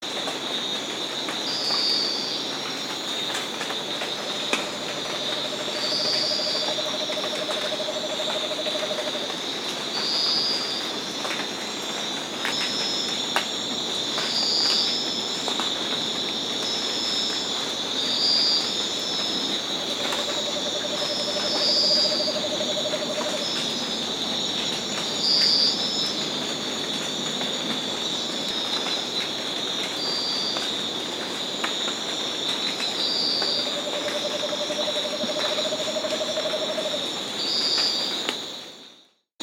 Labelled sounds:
Middle American Screech Owl (Megascops guatemalae)
- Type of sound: call
- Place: The Lodge at Pico Bonito, Honduras
- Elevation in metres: 360
- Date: 2016-12-12 20:00
- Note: Bird responded to a recording of an Eastern Screech Owl, it called only these three times and then was silent. The intervals between calls in this recording was shortened, in the original they were spaced about 1 minute apart